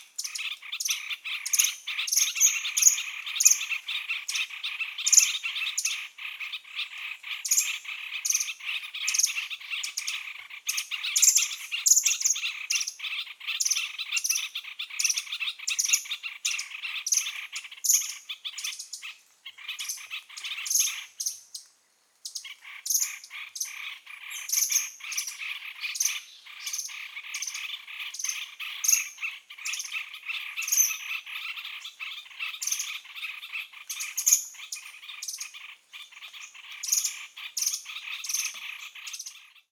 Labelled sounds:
Olive-winged Bulbul (Pycnonotus plumosus)
- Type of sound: alarm call